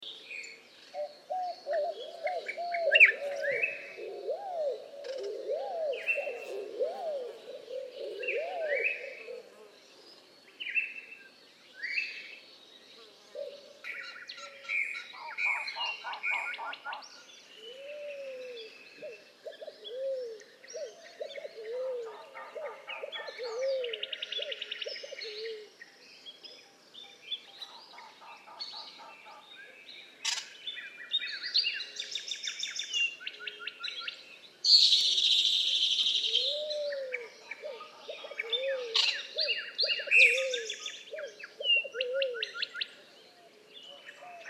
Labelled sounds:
Red-billed Pigeon (Patagioenas flavirostris)
- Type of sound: song, excited song
- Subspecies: restricta
- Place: Arroyo Uvalama, Álamos, Sonora, Mexico
- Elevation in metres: 400
- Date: 2019-07-27 06:06